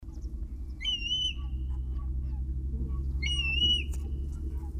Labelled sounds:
Grey Plover (Pluvialis squatarola)
- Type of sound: flight call
- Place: Zb. Wonieść, Gmina Śmigiel, Kościan County, Greater Poland Voivodeship, Poland
- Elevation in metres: 70
- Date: 2013-09-25 10:00
- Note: Light hiss reduction was used